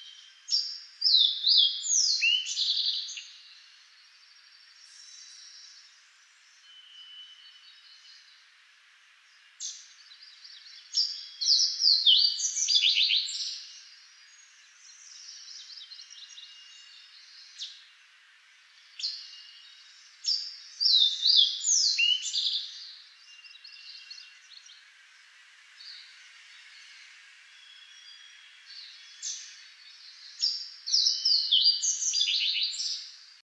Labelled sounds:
Sooty Fox Sparrow (Passerella unalaschcensis)
- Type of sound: song